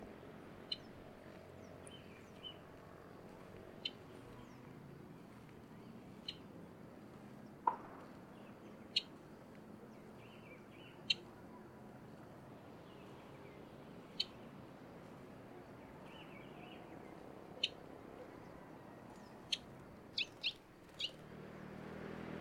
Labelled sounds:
Tooth-billed Tanager (Piranga lutea)
- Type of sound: call, flight call
- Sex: male
- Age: adult
- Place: Road to La Cruz (Cerro Pata Grande), Ecuador
- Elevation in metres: 1300
- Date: 2023-12-24 16:30
- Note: Noise reduction applied twice with Audacity. Despite the motor bike at the end song is A. First record of this type of flight call or flight song delivered by a male